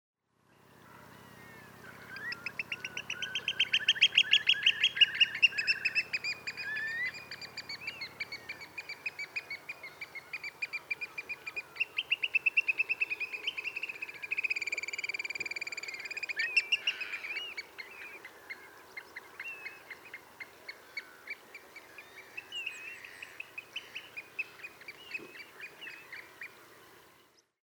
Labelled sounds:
Eurasian Oystercatcher (Haematopus ostralegus)
- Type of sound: call
- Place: Walsoorden, Hulst, Zeeland, Netherlands
- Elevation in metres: 0
- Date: 2020-10-09 10:15